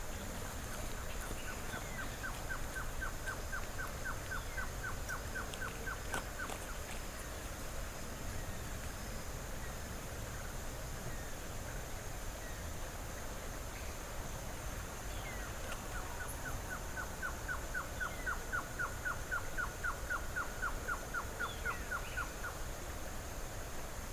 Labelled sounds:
Blue-crowned Trogon (Trogon curucui)
- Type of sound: song
- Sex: male
- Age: adult
- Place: Foz do rio Sucupira, Porto Franco, Maranhão, Brazil
- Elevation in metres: 140
- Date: 2023-07-07 9:21
- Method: in the hand